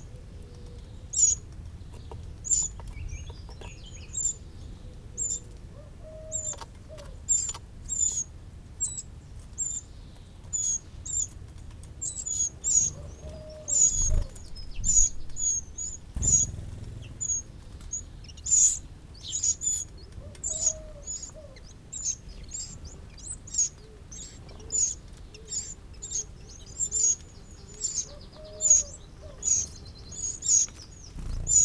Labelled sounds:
Eurasian Wren (Troglodytes troglodytes)
- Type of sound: call